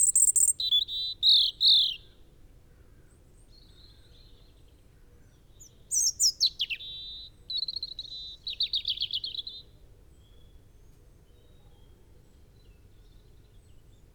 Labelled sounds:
European Robin (Erithacus rubecula)
- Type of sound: song